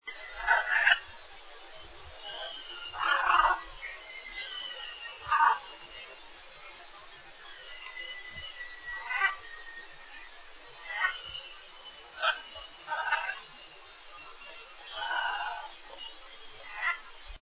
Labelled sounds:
Blue-and-yellow Macaw (Ara ararauna)
- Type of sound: call
- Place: Camp Site Sepriato2, Cusco, coordinates-11.49, -72.47, Peru
- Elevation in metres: 400
- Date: 2007-07-28 08:30
- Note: Different calls of three macaws perched on a leafless tree top